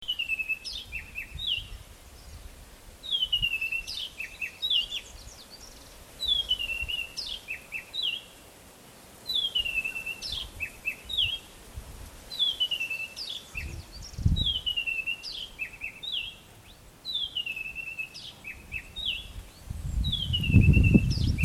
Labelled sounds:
White-browed Scrub Robin (Cercotrichas leucophrys)
- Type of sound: call, song
- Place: Kruger Park (near Kruger National Park), Mopani, Limpopo, South Africa
- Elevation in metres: 420
- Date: 2018-11-23 07:52